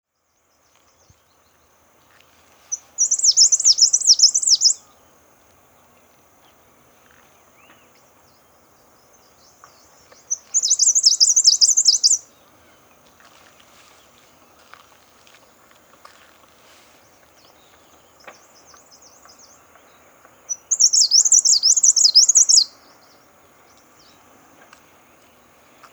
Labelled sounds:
Blyth's Leaf Warbler (Phylloscopus reguloides)
- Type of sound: song
- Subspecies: reguloides
- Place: BBS Tower path to Wangditse Lakhang, Thimphu, Bhutan
- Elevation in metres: 2700
- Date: 2018-06-03 12:00
- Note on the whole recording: Very common in oak and pine forest. Mono. Røde NTG-3/MixPre-3